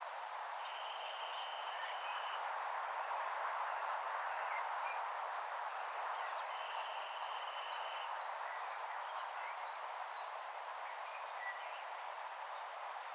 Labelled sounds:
Eurasian Blue Tit (Cyanistes caeruleus)
- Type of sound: call, song
- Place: Neuburg-Schrobenhausen (near Neuburg), Oberbayern, Bayern, Germany
- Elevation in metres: 380
- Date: 2015-03-29 05:00
- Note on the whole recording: -near the rim of mixed forest in an 'snag-tree area'-- sound was trapped! -- "Vielen Dank an Hr. Maximilian R.! -der meinen recorder Vorort Brachte"